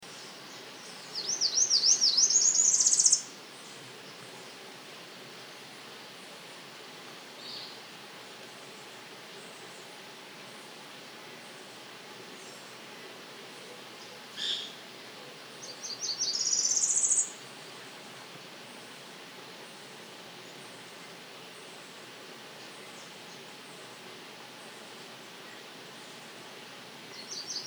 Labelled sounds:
Tropical Parula (Setophaga pitiayumi)
- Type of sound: song
- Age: adult
- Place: Reserva Ecológica dos Petroleiros, Tinguá, Nova Iguaçu, RJ, Brazil
- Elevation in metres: 120
- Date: 2017-02-27 08:00
- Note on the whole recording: Same XC668352